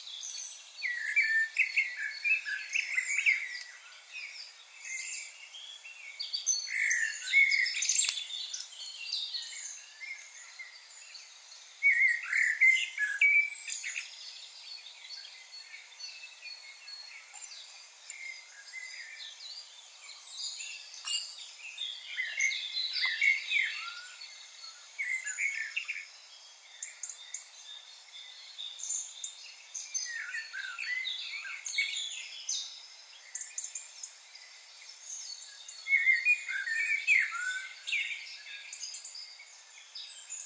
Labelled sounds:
Common Blackbird (Turdus merula)
- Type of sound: song